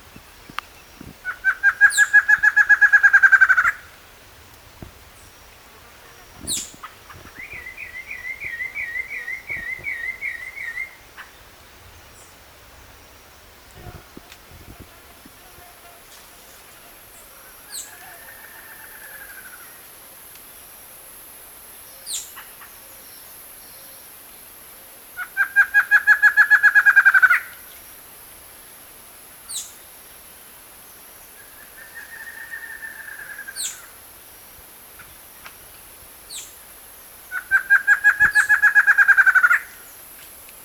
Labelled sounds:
Chestnut-backed Antshrike (Thamnophilus palliatus)
- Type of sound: song